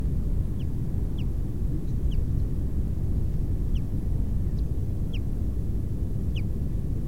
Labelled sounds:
Common Chaffinch (Fringilla coelebs)
- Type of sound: flight call
- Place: Hunmanby Gap, North Yorkshire, England, United Kingdom
- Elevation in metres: 50
- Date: 2021-10-23 09:30